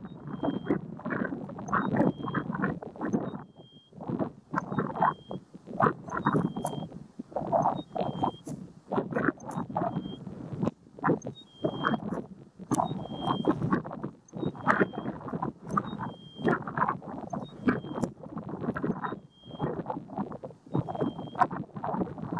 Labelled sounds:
Bar-tailed Lark (Ammomanes cinctura)
- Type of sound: song